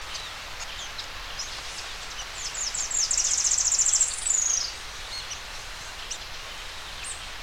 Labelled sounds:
Tropical Parula (Setophaga pitiayumi)
- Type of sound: song
- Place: Ubatuba - Pica Pau area, Sao Paulo, Brazil
- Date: 2004-07-25 08:00
- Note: ID certainty 100%. (Archiv. tape 324 side A track 2 seq. A)